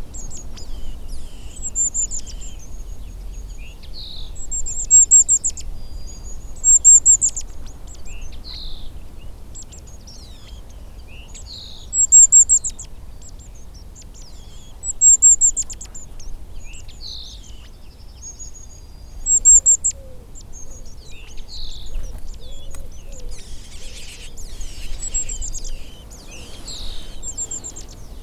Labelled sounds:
Long-tailed Tit (Aegithalos caudatus)